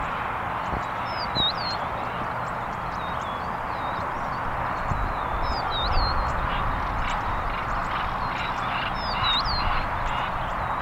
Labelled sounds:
Rufous-naped Lark (Mirafra africana)
- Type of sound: call, flight call
- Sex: male, uncertain
- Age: adult
- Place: Grassland area near Marianne ave, Centurion, Gauteng, South Africa
- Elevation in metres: 1400
- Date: 2020-12-17 10:00